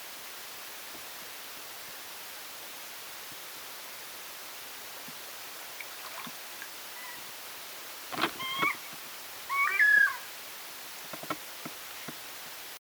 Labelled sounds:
Hooded Grebe (Podiceps gallardoi)
- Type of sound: call
- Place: Laguna LA4, Meseta Buenos Aires, Santa Cruz, Argentina
- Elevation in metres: 1400
- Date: 2018-03-01 09:00